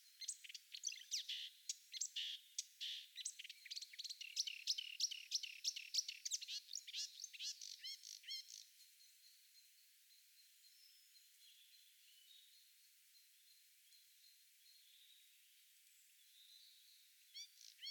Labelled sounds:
Marsh Warbler (Acrocephalus palustris)
- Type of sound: song